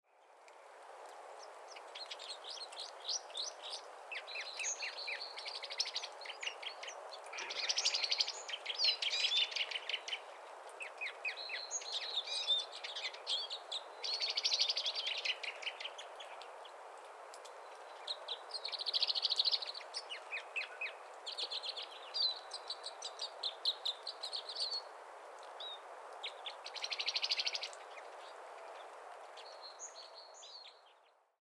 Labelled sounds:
Two-barred Crossbill (Loxia leucoptera)
- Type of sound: song
- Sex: male
- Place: Gmina Lipowiec Kościelny, mławski, mazowieckie, Poland
- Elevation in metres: 160
- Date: 2014-02-26 09:30